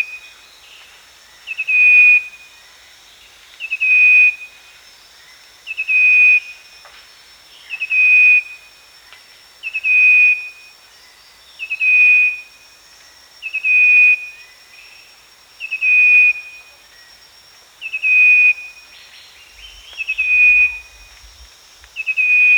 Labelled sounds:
Striped Wren-Babbler (Kenopia striata)
- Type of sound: song